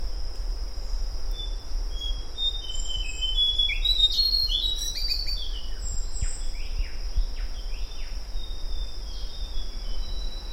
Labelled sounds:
Lesser Shortwing (Brachypteryx leucophris)
- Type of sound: song
- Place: Karera, East Sumba Regency, East Nusa Tenggara, Indonesia
- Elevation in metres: 1038
- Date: 2014-07-31 09:37
- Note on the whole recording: This is the first observation of Lesser Shortwing on Sumba